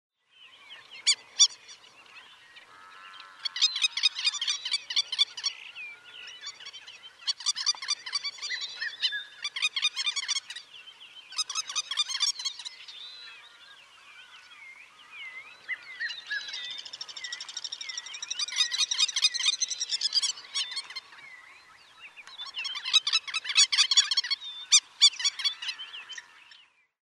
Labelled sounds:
African Wattled Lapwing (Vanellus senegallus)
- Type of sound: call
- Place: Ladysmith area, Kwazulu-Natal, South Africa
- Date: 2014-10-27 09:00